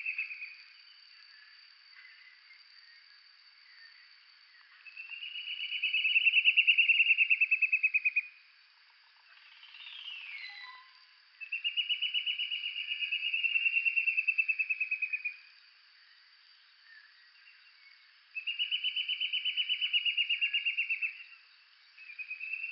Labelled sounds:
Western Fire-eye (Pyriglena maura)